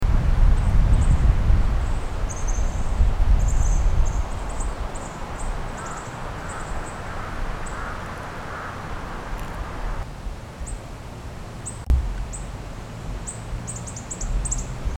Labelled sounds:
Stripe-headed Rhabdornis (Rhabdornis mystacalis)
- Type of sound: call
- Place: Subic Bay, Luzon, Philippines
- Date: 2009-12-31
- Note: Small flock of birds calling; 2 cuts 2 minutes apart amalgamated